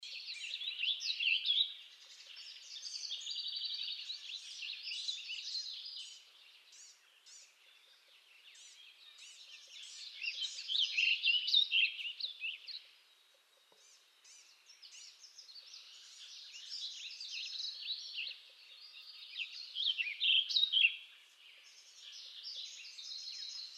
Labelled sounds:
Warbling Vireo (Vireo gilvus)
- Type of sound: song
- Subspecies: brewsteri
- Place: Arcadia Campground, Pinalenos, Graham County, Arizona, United States
- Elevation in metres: 2000
- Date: 2015-06-03 05:52